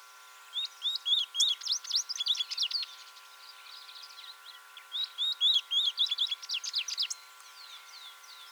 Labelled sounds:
Tropeiro Seedeater (Sporophila beltoni)
- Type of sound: song
- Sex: male
- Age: adult
- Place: Ponte de madeira Bianco 5º (MB), São José dos Ausentes, Rio Grande do Sul, Brazil
- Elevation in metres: 1100
- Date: 2023-12-17 08:00